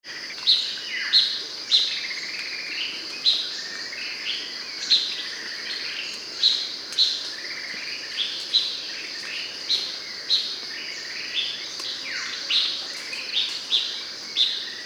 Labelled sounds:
Abbott's Babbler (Malacocincla abbotti)
- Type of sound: alarm call, song
- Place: Tmat Boey, Preah Vihear Province, Cambodia
- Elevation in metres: 70
- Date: 2012-12-28 08:14